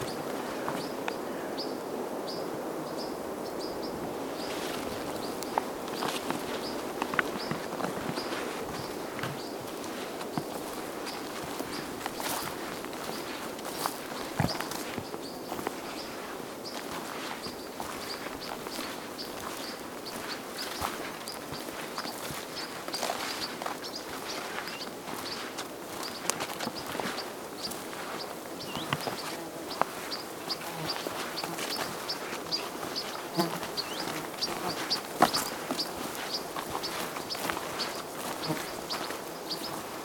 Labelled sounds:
European Pied Flycatcher (Ficedula hypoleuca)
- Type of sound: call
- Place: Arrondissement de Mont-de-Marsan (near Arx), Landes, Nouvelle-Aquitaine, France
- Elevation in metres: 140
- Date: 2022-08-25 10:00